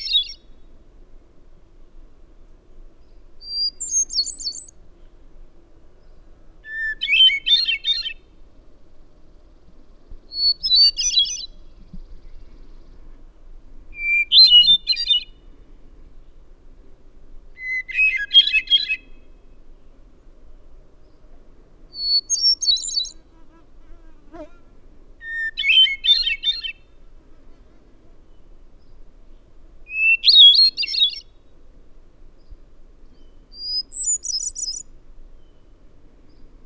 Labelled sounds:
Hermit Thrush (Catharus guttatus)
- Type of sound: song